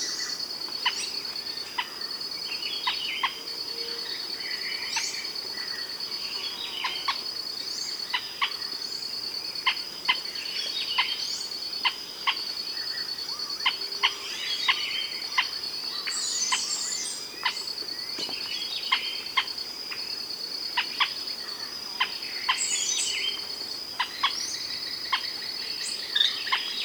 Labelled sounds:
Pinto's Spinetail (Synallaxis infuscata)
- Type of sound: song